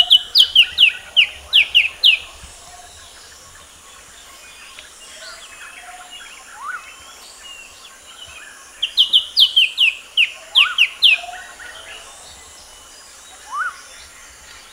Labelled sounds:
Splendid Sunbird (Cinnyris coccinigastrus)
- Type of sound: song